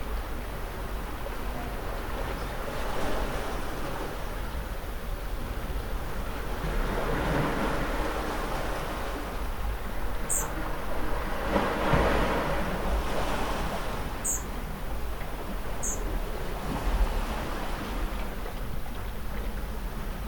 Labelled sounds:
Mediterranean Flycatcher (Muscicapa tyrrhenica)
- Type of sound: call